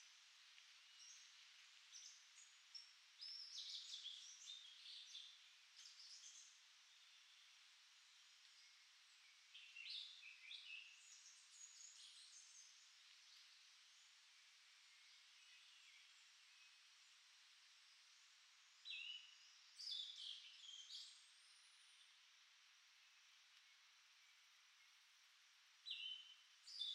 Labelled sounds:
Yellow-legged Thrush (Turdus flavipes)
- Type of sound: song
- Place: Parque Ecologico do Tiete, Guarulhos, São Paulo, Brazil
- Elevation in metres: 750
- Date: 2016-11-10 12:30
- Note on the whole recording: Unseen bird singing from concealed perch in dense midstory vegetation from dense forest (urban park land). Recording filtered for clarity